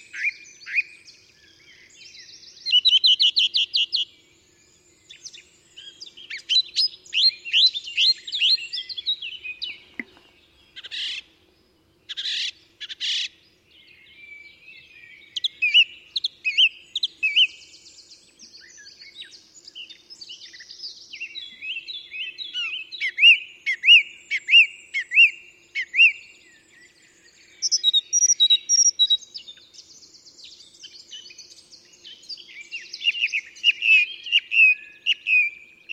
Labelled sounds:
Song Thrush (Turdus philomelos)
- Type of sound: song